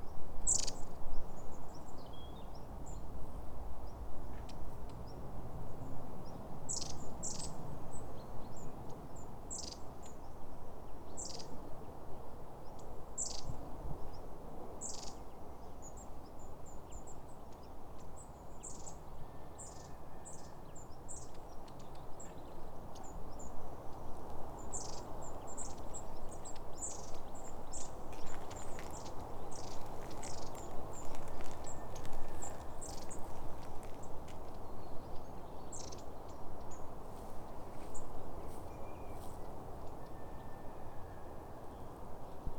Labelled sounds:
Long-tailed Tit (Aegithalos caudatus)